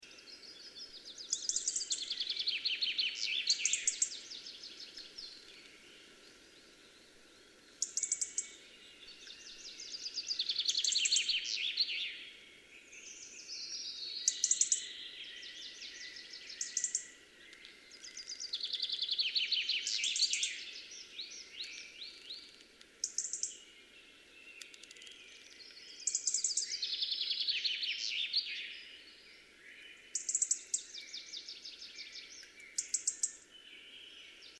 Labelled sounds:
European Robin (Erithacus rubecula)
- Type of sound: call
- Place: Tivedens National Park, Västergötland, Sweden
- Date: 2007-05-05